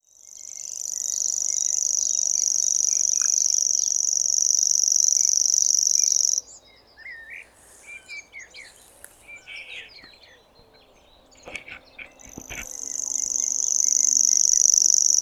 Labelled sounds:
Common Grasshopper Warbler (Locustella naevia)
- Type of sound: song
- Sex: male
- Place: Gmina Wołów (near Lubiąż), wołowski, Województwo dolnośląskie, Poland
- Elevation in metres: 100
- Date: 2016-04-29 07:00